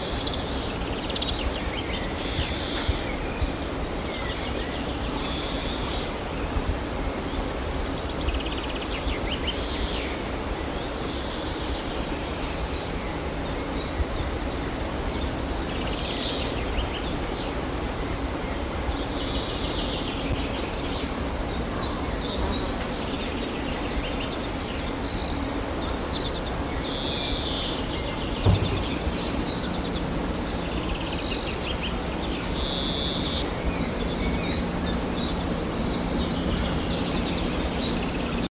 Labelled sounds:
Common Firecrest (Regulus ignicapilla)